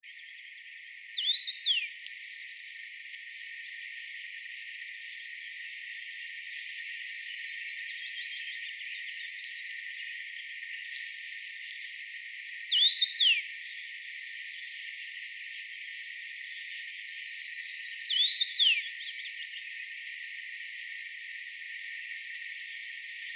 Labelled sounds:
Common Rosefinch (Carpodacus erythrinus)
- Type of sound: song
- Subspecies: erythrinus
- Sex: male
- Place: Cheboksary, gorod Cheboksary, Республика Чувашская - Чувашия, Russian Federation
- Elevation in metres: 190
- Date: 2014-06-04 13:00